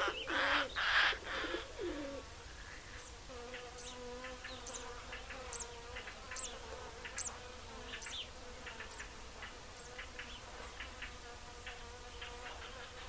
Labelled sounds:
European Roller (Coracias garrulus)
- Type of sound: call